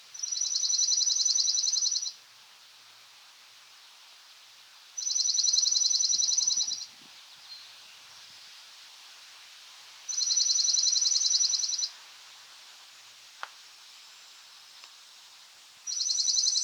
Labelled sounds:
Dark-eyed Junco (Junco hyemalis)
- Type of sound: song
- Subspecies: hyemalis
- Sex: male
- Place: Lackawanna River Heritage Trail, Jermyn, Lackawanna County, Pennsylvania, United States
- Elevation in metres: 280
- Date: 2016-07-19 10:00
- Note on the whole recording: Natural vocalizations Recorded using Nokia Lumia 635 with Audio Recorder HiFi app; edited with Audacity: high-pass filter, noise reduction, and volume amplification